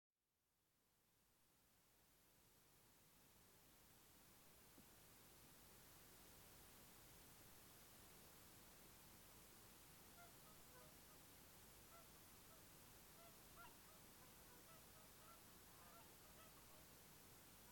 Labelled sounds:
Whooper Swan (Cygnus cygnus)
- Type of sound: nocturnal flight call
- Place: Rùm, Highland Council, Scotland, United Kingdom
- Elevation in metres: 10
- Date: 2023-03-31 02:12